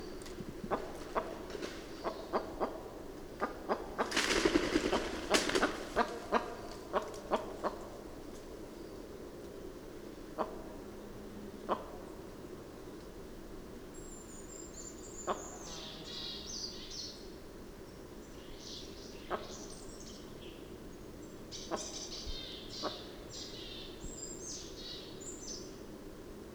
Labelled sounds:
Western Capercaillie (Tetrao urogallus)
- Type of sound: alarm call, wing flutter
- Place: Bäcksjön, Umeå, Västerbottens län, Sweden
- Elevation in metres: 70
- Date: 2018-07-12 07:00